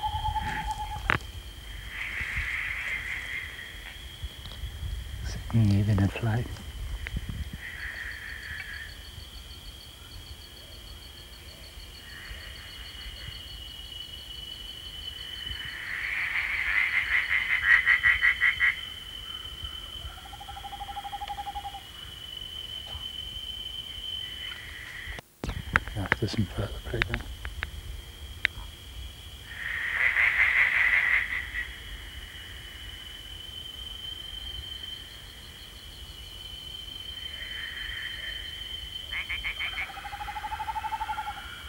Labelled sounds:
'Santa Marta' Screech-Owl (Megascops sp)
- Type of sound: song